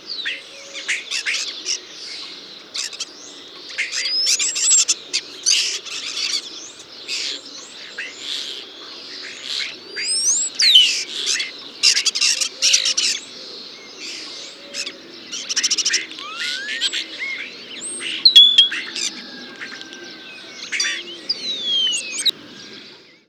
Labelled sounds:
Spotless Starling (Sturnus unicolor)
- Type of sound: song